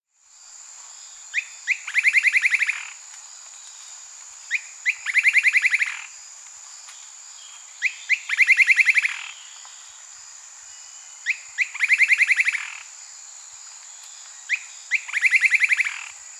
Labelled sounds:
Brown-rumped Foliage-gleaner (Automolus melanopezus)
- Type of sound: ID certainty 100%. (Archiv. tape 543 side A track 124 seq. A)